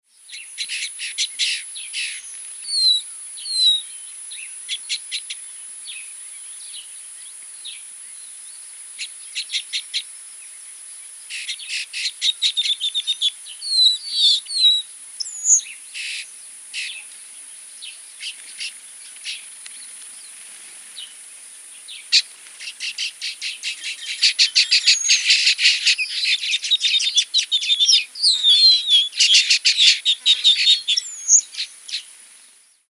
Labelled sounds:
Red-billed Quelea (Quelea quelea)
- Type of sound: call, song
- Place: Bushwillow Estate, Vaalkop Dam Nature Reserve, near Beestekraal, North West, South Africa
- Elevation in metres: 1000
- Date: 2015-12-30 15:00